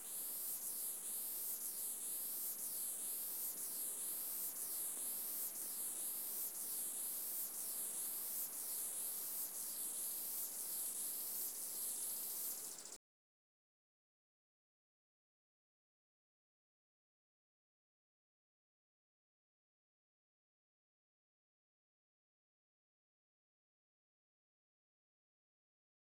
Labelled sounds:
Stripe-winged Grasshopper (Stenobothrus lineatus)
- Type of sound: calling song